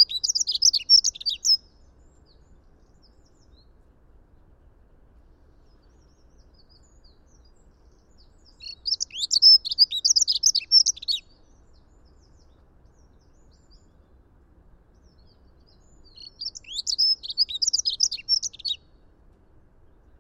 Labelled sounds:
Dunnock (Prunella modularis)
- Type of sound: song